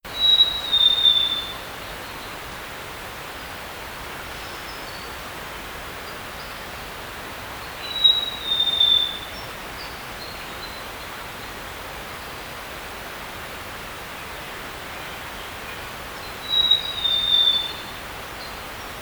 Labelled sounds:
Swynnerton's Robin (Swynnertonia swynnertoni)
- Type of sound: song
- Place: Ndundulu, Udzungwa Mts, Iringa Region, Tanzania
- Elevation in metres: 1550
- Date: 1991-07-31 06:45
- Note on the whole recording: In the background a few more species is heard but too weak to note them above. However, they are e.g. olive woodpecker, greenbul sp. or spp